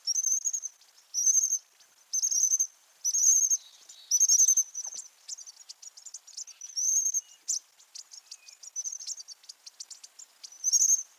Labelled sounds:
American Bushtit (Psaltriparus minimus)
- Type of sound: call